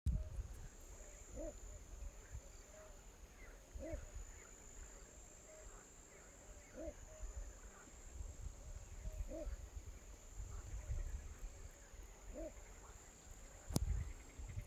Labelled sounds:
Little Bittern (Ixobrychus minutus)
- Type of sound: song
- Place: Vlădeni, Comuna Vlădeni, Județul Iași, Romania
- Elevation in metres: 50
- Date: 2018-06-05 21:30